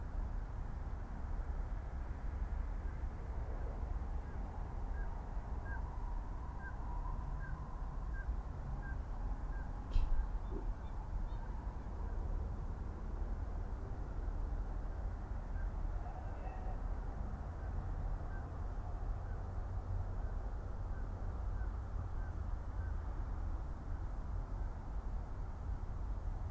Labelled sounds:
Common Scoter (Melanitta nigra)
- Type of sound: nocturnal flight call
- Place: Jarrow, County Durham, Great Britain, United Kingdom
- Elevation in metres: 30
- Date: 2021-03-17 21:51